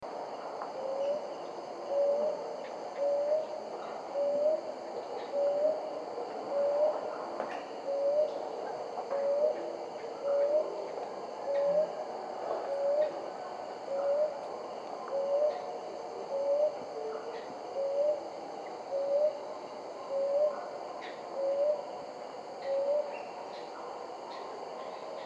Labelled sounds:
Brown Hawk-Owl (Ninox scutulata)
- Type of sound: call
- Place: Thattekad--The Hornbill Camp, Ernakulam County, Kerala, India
- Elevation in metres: 40
- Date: 2016-02-01 05:33